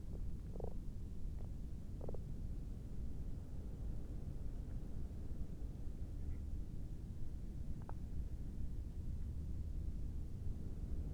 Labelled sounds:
Common Frog (Rana temporaria)
- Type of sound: advertisement call